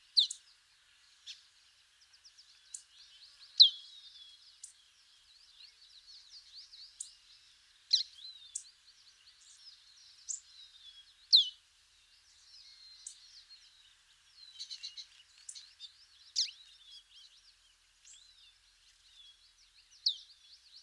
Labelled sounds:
Cinnamon-rumped Seedeater (Sporophila torqueola)